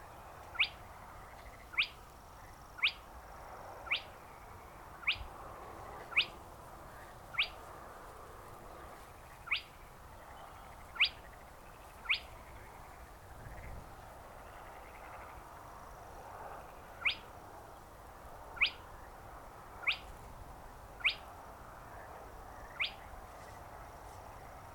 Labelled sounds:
Spotted Crake (Porzana porzana)
- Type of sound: song